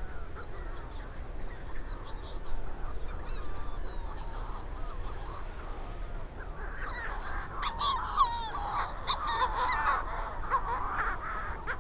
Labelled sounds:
Manx Shearwater (Puffinus puffinus)